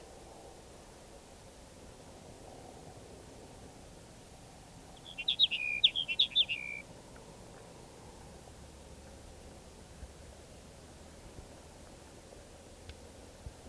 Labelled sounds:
Sagebrush Sparrow (Artemisiospiza nevadensis)
- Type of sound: song
- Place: Desert Creek Road, Lyon County, Nevada, United States
- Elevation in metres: 1600
- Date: 2017-04-14 07:00